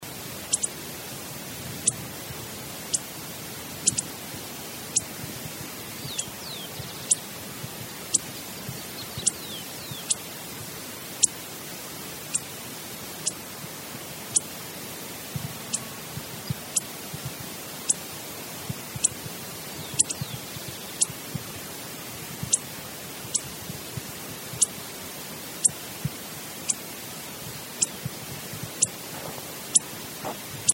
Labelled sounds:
Yellow-striped Brushfinch (Atlapetes citrinellus)
- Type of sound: call
- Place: Catamarca: between Las Juntas and La Silleta, Argentina
- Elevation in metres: 2000
- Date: 2022-11-27 06:55